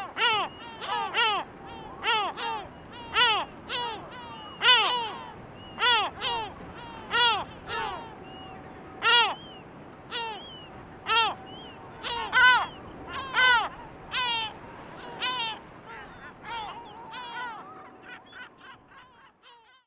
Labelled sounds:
Yellow-legged Gull (Larus michahellis)
- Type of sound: call